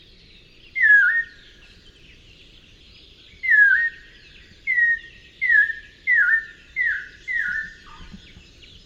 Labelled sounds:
Anjouan Scops Owl (Otus capnodes)
- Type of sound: song
- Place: Pomoni, Anjouan, Comoros
- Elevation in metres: 460
- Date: 2017-10-15 04:30